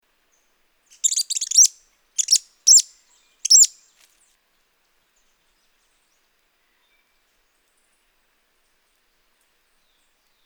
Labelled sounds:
Inca Flycatcher (Leptopogon taczanowskii)
- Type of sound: call
- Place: Bosque Shollet, Villa Rica-Oxapampa Road, Pasco, Peru
- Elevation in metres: 2000
- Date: 2011-09-28 08:50
- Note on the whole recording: response to playback; various vocalizations from a single bird loosely associated with a mixed species flock. The bird was located about mid-height in tall roadside second growth